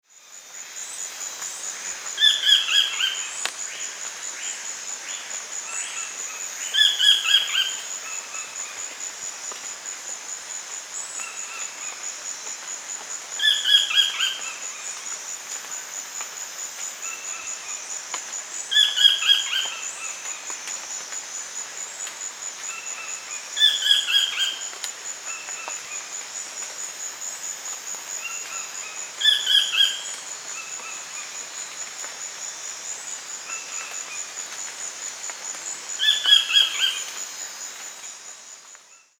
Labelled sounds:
Buff-throated Foliage-gleaner (Automolus ochrolaemus)
- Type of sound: song
- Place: Régina, Montagne tortue, French Guiana
- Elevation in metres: 60
- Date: 2010-09-09